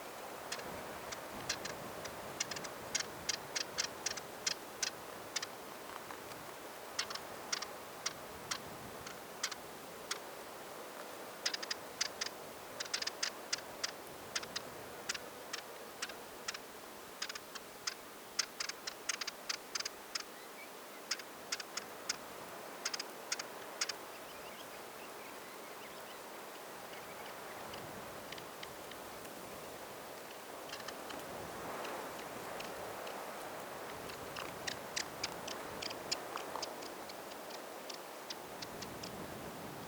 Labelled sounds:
Tristram's Warbler (Curruca deserticola)
- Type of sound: call